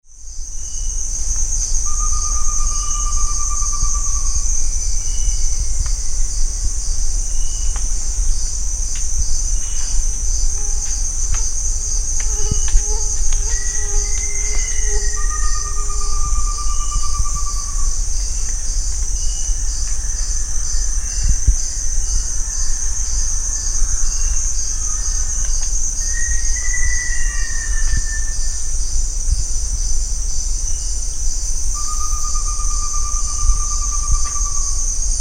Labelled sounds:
Amazonian Pygmy Owl (Glaucidium hardyi)
- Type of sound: song
- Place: ARCC, Madre de Dios, Peru
- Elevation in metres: 150
- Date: 2009-07-28 17:10